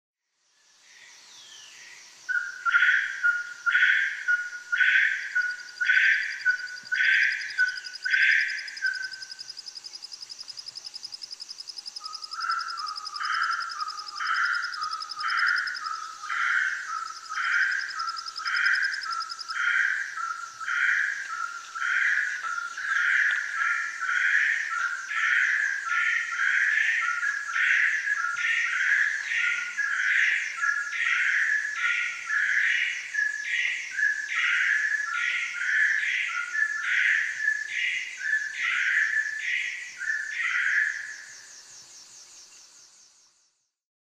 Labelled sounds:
Crimson-headed Partridge (Haematortyx sanguiniceps)
- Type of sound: song
- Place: Area around Rafflesia Centre, Crocker Range, Sabah, Borneo, Malaysia
- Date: 2017-02-02 14:00